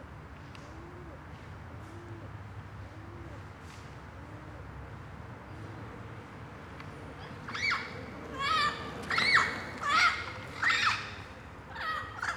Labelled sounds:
Yellow-headed Amazon (Amazona oratrix)
- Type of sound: call